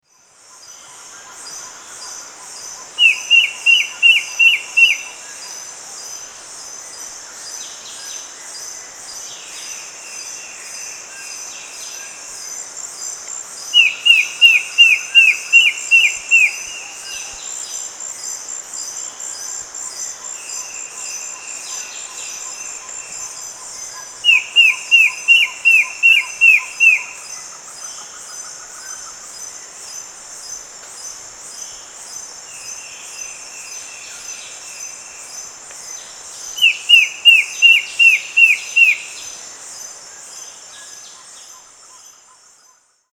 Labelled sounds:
Black-headed Antbird (Percnostola rufifrons)
- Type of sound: song
- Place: Roura, Cacao, French Guiana
- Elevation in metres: 30
- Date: 2010-07-07 06:30